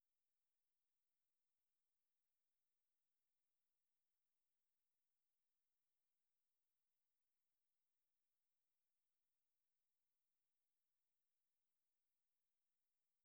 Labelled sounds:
Perija Metaltail (Metallura iracunda)
- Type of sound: call, song
- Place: Cesar. Manaure, Serranía de Perijá, Páramo de Sabana Rubia, Colombia
- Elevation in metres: 2200
- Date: 2024-02-18 07:00